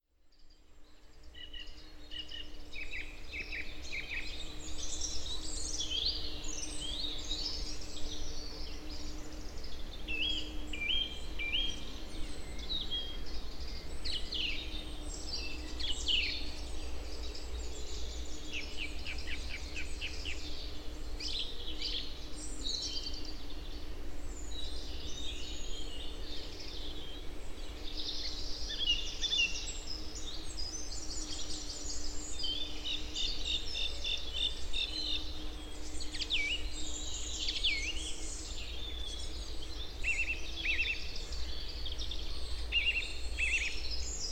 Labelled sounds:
Song Thrush (Turdus philomelos)
- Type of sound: song
- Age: adult
- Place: Arrondissement de Rennes (near Paimpont), Ille-et-Vilaine, Bretagne, France
- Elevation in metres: 150
- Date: 2023-03-19 19:13